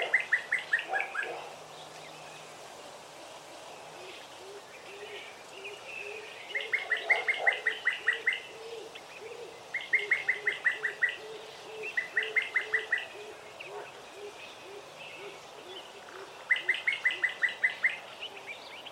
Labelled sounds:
Bokmakierie (Telophorus zeylonus)